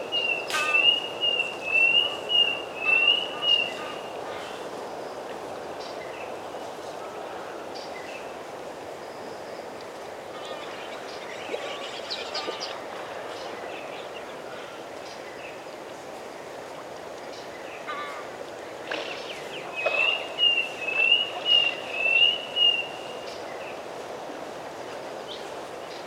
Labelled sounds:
Klaas's Cuckoo (Chrysococcyx klaas)
- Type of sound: song